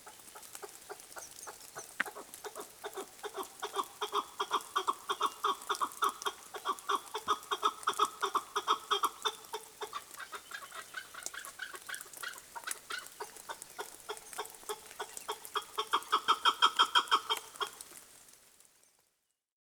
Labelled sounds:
Chukar Partridge (Alectoris chukar)
- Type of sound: song